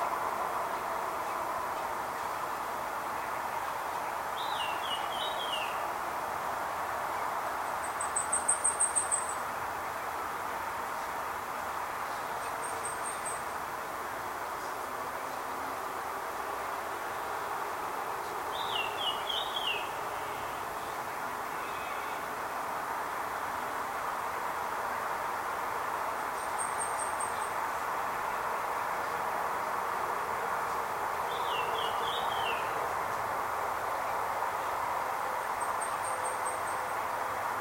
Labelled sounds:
Blackpoll Warbler (Setophaga striata)
- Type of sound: song